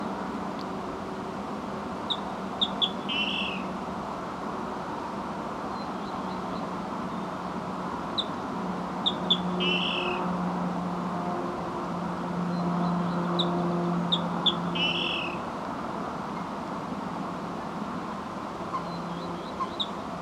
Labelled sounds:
Water Rail (Rallus aquaticus)
- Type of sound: song
- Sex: female
- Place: Skårbydammen, Salem, Stockholms län, Sweden
- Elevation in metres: 20
- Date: 2017-06-18 01:00